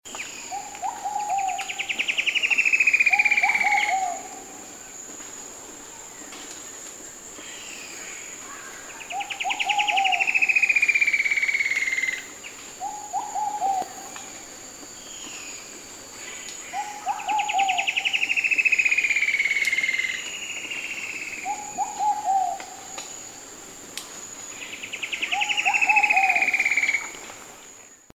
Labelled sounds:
Ruddy Pigeon (Patagioenas subvinacea)
- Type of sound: song
- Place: Anavilhanas Archipelago, Brazil
- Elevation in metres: 90
- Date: 2001-07-02